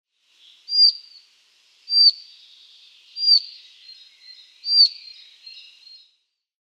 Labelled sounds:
Collared Flycatcher (Ficedula albicollis)
- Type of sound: call
- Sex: male
- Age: adult
- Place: Gmina Białowieża (near Białowieża), Powiat hajnowski, podlaskie, Poland
- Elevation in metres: 170
- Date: 2020-05-16 18:00